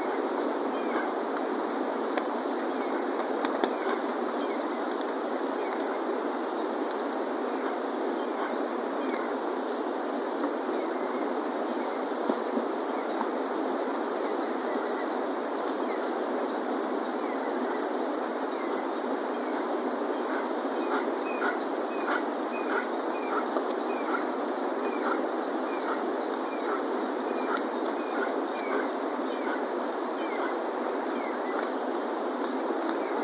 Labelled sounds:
Red-faced Guan (Penelope dabbenei)
- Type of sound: call